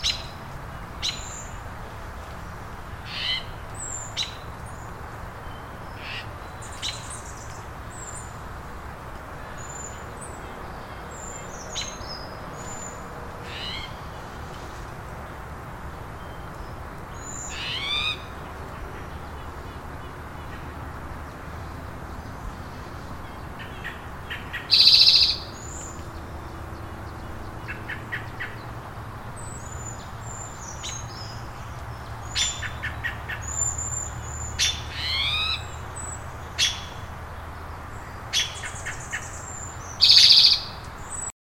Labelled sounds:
Spotted Towhee (Pipilo maculatus)
- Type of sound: adult male Recorded on a Marantz PMD661 recorder using a Sennheiser ME66 microphone. playback-used:no